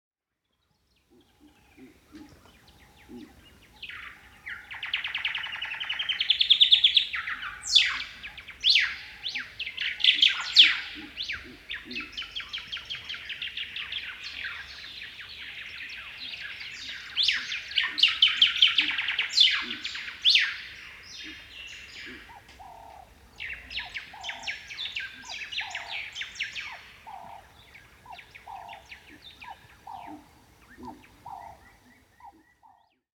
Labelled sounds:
White-browed Sparrow-Weaver (Plocepasser mahali)
- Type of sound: dawn song
- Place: Northern Tuli Game Reserve, Botswana
- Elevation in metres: 550
- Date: 2023-09-10 05:30